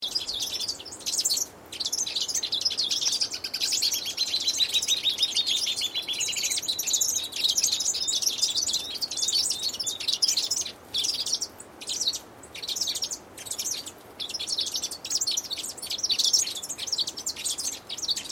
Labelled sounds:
Giant Conebill (Conirostrum binghami)
- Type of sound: call, song
- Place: Huaraz, Áncash, Peru
- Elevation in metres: 3900
- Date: 2015-06-21 09:00
- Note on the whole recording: Noise removal with Audacity